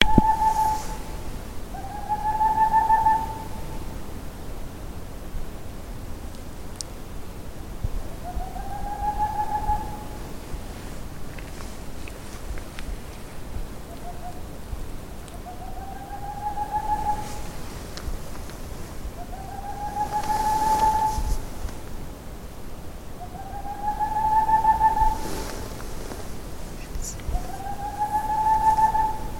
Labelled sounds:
Boreal Owl (Aegolius funereus)
- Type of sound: call
- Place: Oketo-chō, Tokoro-gun, Hokkaidō, Japan
- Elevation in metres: 500
- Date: 2018-05-20 20:30